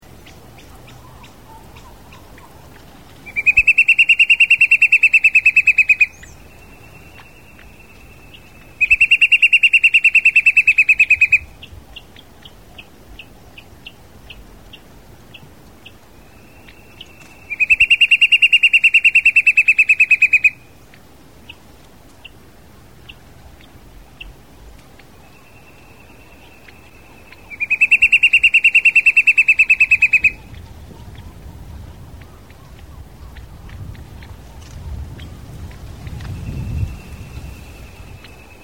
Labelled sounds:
East Amazonian Fire-eye (Pyriglena leuconota)
- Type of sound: Song
- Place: Botanical garden of Santa Cruz, Santa Cruz, Bolivia
- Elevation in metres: 350
- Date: 1995-05-21 10:00
- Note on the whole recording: One in background